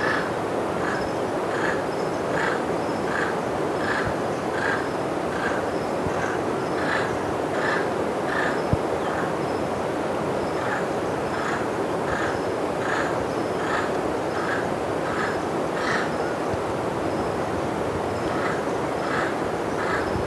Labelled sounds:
Yellow-browed Toucanet (Aulacorhynchus huallagae)
- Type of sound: song